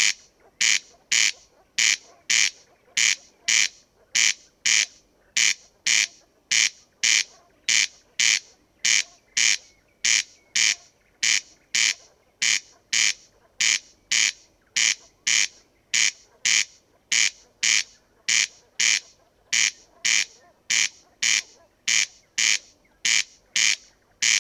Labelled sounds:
Corn Crake (Crex crex)
- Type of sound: song